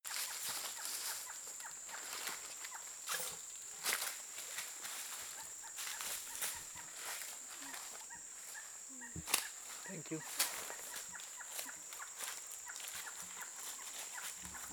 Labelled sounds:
Plumed Guineafowl (Guttera plumifera)
- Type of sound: call
- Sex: male
- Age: adult
- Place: Lobeke National Park, Petite savanna, Cameroon
- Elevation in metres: 420
- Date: 2019-03-13 10:00
- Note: I barely observed a small group in the trail on forest interior going to Petite savanna. I assume that this calls comes from the group